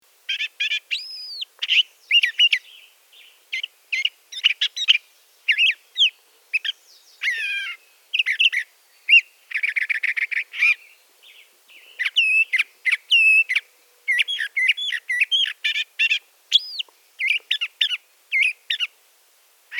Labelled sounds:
Crissal Thrasher (Toxostoma crissale)
- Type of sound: song
- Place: Boot Springs Trail, Big Bend National Park, Brewster Co., Texas, United States
- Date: 2009-05-18 08:00